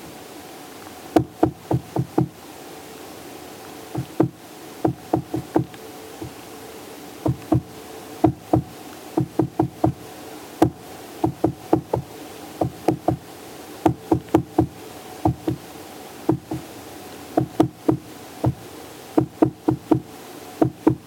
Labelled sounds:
Black Woodpecker (Dryocopus martius)
- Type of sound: drumming